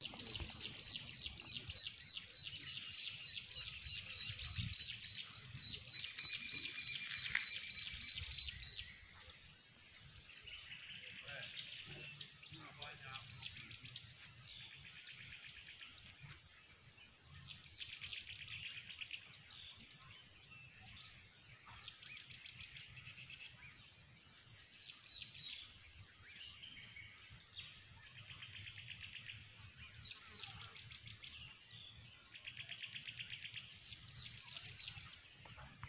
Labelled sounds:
Tawny-flanked Prinia (Prinia subflava)
- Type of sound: call
- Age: adult
- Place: Mandegee farm, oloitoktok, Kenya
- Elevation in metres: 1500
- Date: 2020-12-07 8:41
- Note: 3call types from 3 birds interacting on top of a tree